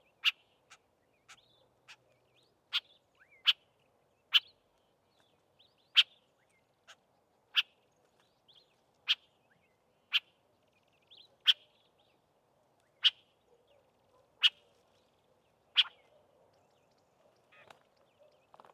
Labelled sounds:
Southern Tchagra (Tchagra tchagra)
- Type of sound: call